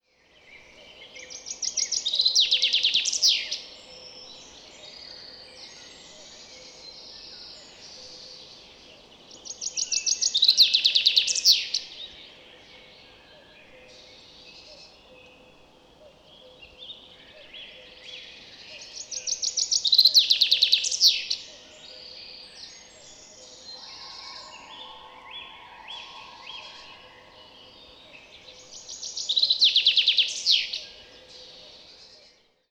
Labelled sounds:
Common Chaffinch (Fringilla coelebs)
- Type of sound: song
- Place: Gmina Gołdap, gołdapski, Warmińsko-Mazurskie, Poland
- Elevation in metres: 200
- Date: 2020-06-01 05:30
- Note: Mixed coniferous forest